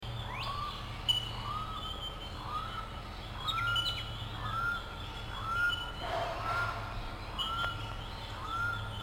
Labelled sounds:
Channel-billed Cuckoo (Scythrops novaehollandiae)
- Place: Murrays Beach, City of Lake Macquarie, New South Wales, Australia
- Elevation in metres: 60
- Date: 2021-01-21 08:00
- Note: A bird calling in a forest gully